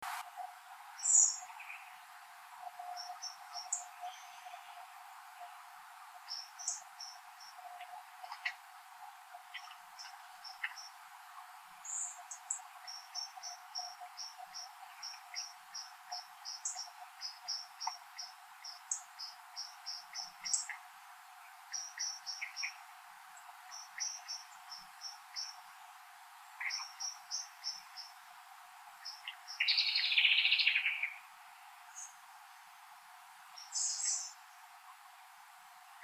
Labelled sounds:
Common Blackbird (Turdus merula)
- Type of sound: call
- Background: Hawfinch (Coccothraustes coccothraustes)
- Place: Augsburg, Siebenbrunn-Süd north, Germany
- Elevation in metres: 500
- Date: 2017-09-27 19:30